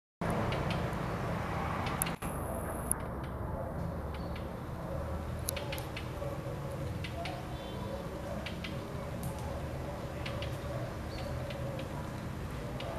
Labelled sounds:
Yellow-breasted Chat (Icteria virens)
- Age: adult
- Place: Zapopan, Zapopan, Jalisco, Mexico
- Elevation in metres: 1600
- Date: 2021-10-01 15:15
- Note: Audio obtenido de un video .mp4, en un arbusto bugambilia cerca del suelo, solo un individuo, vocalizando, adulto. Mismo individuo del audio anterior